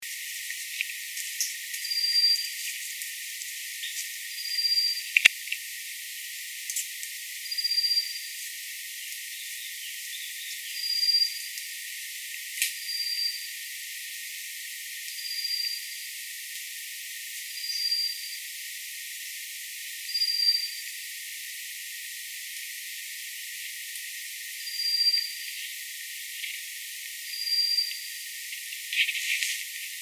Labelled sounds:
Rufous-faced Warbler (Abroscopus albogularis)
- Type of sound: song
- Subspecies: fulvifacies
- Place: Ruoliao, Songyang, Lishui Shi, Zhejiang Sheng, China
- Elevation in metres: 600
- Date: 2013-04-05 10:00